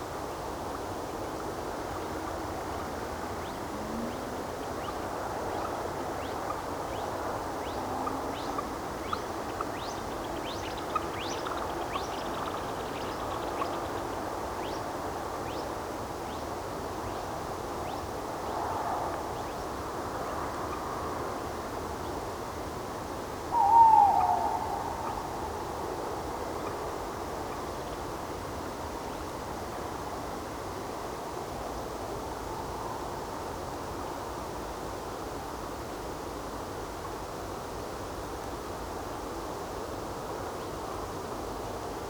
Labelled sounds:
Mandarin Duck (Aix galericulata)
- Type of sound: nocturnal flight call